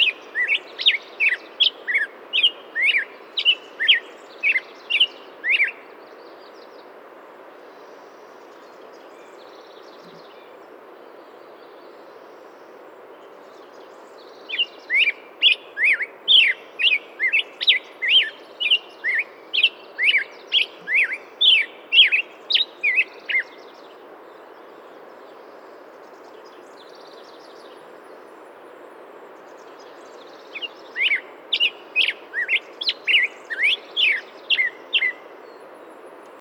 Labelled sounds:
Black-headed Grosbeak (Pheucticus melanocephalus)
- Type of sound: song